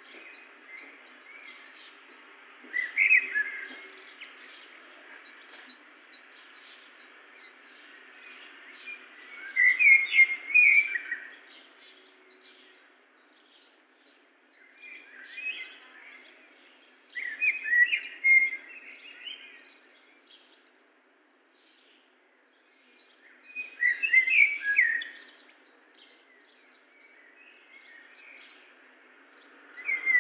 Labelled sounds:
Common Blackbird (Turdus merula)
- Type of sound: song